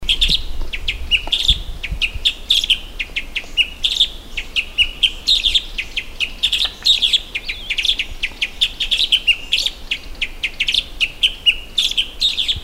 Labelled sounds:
Malagasy Bulbul (Hypsipetes madagascariensis)
- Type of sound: song
- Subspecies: madagascariensis
- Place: Mantadia National Park, Moramanga, Toamasina, Madagascar
- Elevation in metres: 950
- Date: 2013-11-17 10:30